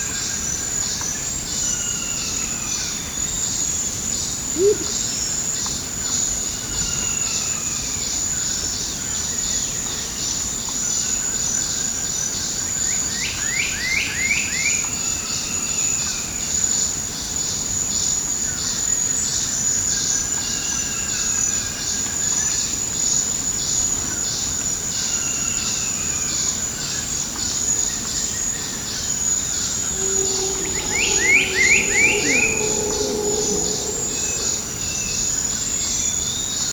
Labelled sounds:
Red-billed Scythebill (Campylorhamphus trochilirostris)
- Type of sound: dawn song